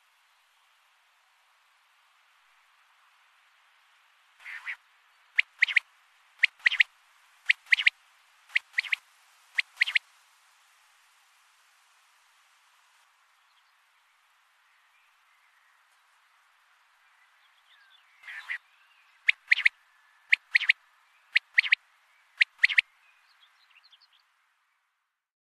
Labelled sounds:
Common Quail (Coturnix coturnix)